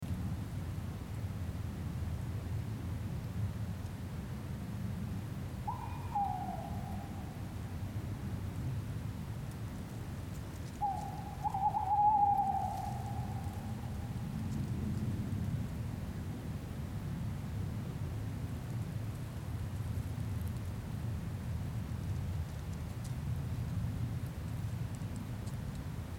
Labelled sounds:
Tawny Owl (Strix aluco)
- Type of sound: song
- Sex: male
- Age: adult
- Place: Stupava, Malacky District, Bratislava Region, Slovakia
- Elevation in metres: 420
- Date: 2017-04-11 20:00
- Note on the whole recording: beech forest on slopes